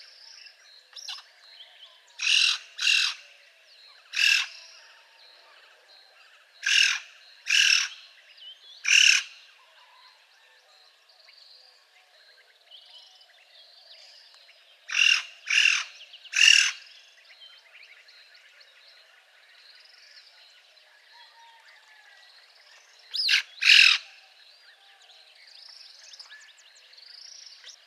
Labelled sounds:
Black-throated Magpie-Jay (Calocitta colliei)
- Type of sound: call